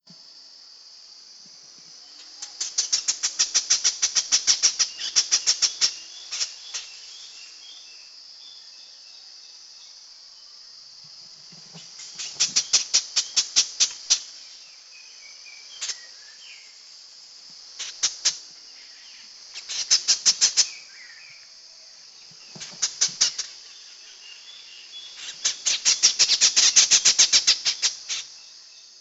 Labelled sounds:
Brown Tit-Babbler (Macronus striaticeps)
- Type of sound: call, song
- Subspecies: mindanensis
- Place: Lake Danao, Leyte, Eastern Visayas, Philippines
- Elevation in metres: 700
- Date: 2012-06-15 07:00
- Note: Common in the forest around Lake Danao, an easy accessible birding site near Ormoc city. Please note that this was the very first recording from the island of Leyte being uploaded to Xeno-canto